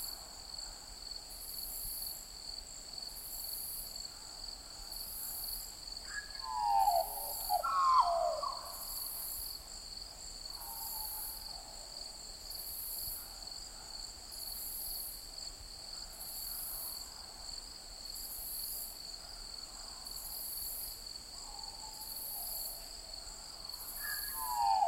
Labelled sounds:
Australian Magpie (Gymnorhina tibicen)
- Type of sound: song